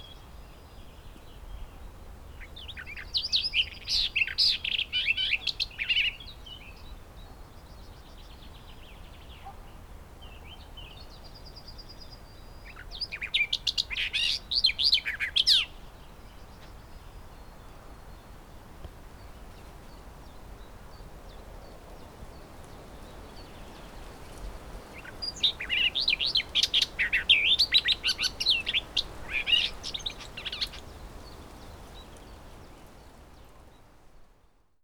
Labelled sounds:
Barred Warbler (Curruca nisoria)
- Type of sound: song